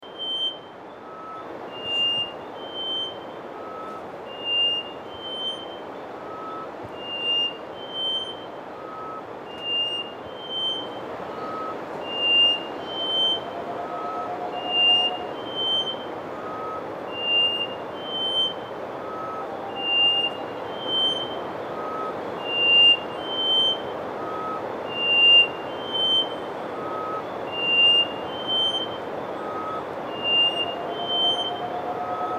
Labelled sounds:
Chestnut-breasted Wren (Cyphorhinus thoracicus)
- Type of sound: song
- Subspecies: dichrous
- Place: Otun Quimbaya Reserve, Colombia
- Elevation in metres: 1900